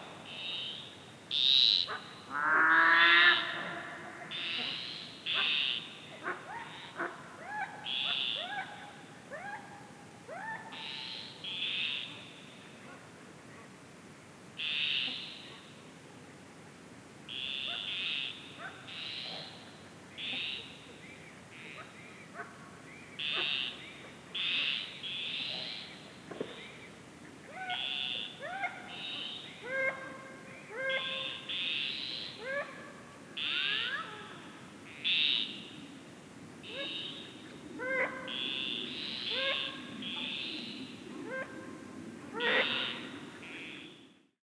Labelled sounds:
Maned Duck (Chenonetta jubata)